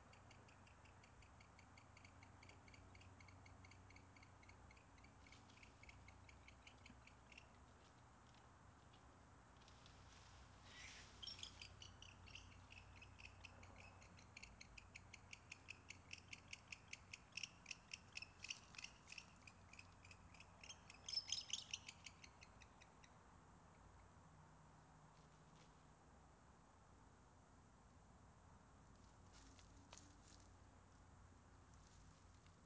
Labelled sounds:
American Barn Owl (Tyto furcata)
- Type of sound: call